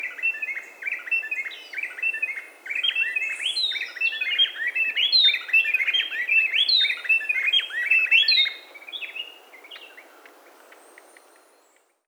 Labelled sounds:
Grey-breasted Wood Wren (Henicorhina leucophrys)
- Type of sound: duet
- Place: Pichincha: ridge between Río Mindo and Río Nambillo, 3 km SE Mindo, Ecuador
- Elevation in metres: 1600
- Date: 2023-01-07 09:00